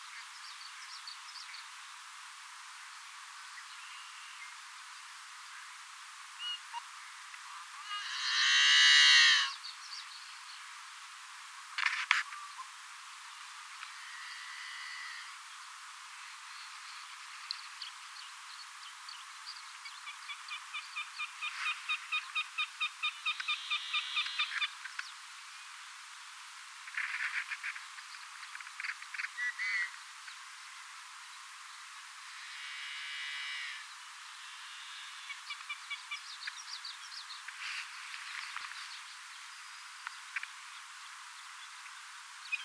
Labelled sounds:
Yellow-headed Blackbird (Xanthocephalus xanthocephalus)